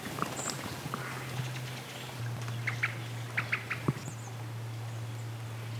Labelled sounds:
Eyebrowed Thrush (Turdus obscurus)
- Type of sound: call
- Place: Kibi taki Rest house (near Karuizawa), Kitasaku District, Nagano, Japan
- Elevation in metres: 1000
- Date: 2023-10-24 07:30